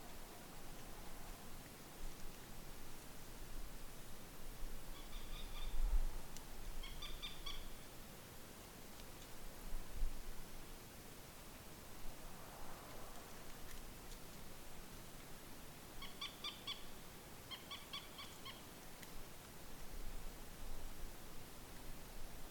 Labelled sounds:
Common Moorhen (Gallinula chloropus)
- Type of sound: nocturnal flight call
- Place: Fléron, Liège, Wallonie, Belgium
- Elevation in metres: 200
- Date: 2008-03-21 04:17